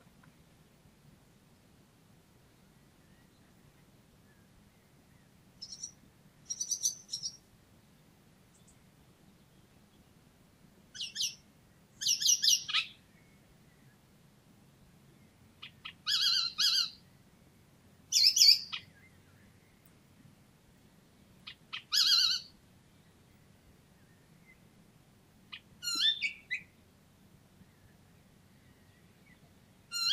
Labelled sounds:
Icterine Warbler (Hippolais icterina)
- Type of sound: song